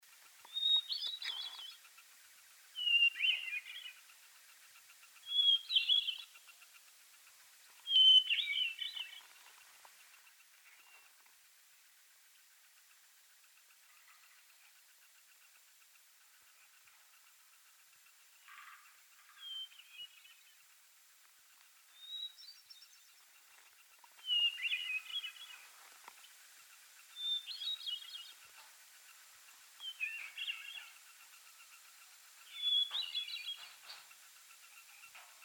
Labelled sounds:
Hermit Thrush (Catharus guttatus)
- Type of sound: song
- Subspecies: polionotus
- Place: Telescope Peak, Panamint Mtns., Death Valley N.P., Inyo, California, United States
- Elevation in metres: 2500
- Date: 1995-05-20
- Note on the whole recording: "early morning"; Mahogany Flat